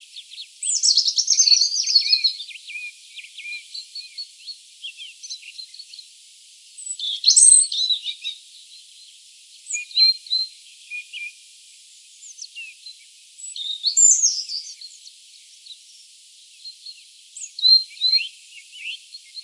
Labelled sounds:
European Robin (Erithacus rubecula)
- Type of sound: song
- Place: Siebentischwald, Augsburg, Bavarian Swabia, Bavaria, Germany
- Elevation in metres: 500
- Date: 2014-03-08 07:30